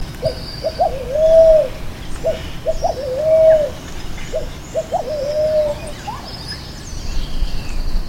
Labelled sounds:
Red-billed Pigeon (Patagioenas flavirostris)
- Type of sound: song
- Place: CATIE campus, Turrialba, Costa Rica
- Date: 2010-03-16 06:56